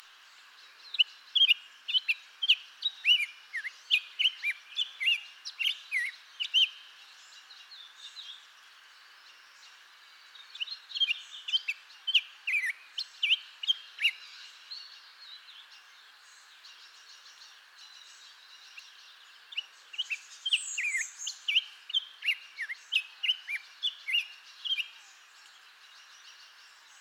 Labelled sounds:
Black-headed Grosbeak (Pheucticus melanocephalus)
- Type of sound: song
- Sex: male
- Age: adult
- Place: Miguel Hidalgo (near Ciudad de México), Ciudad de México, Mexico
- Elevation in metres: 2300
- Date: 2023-06-15 07:03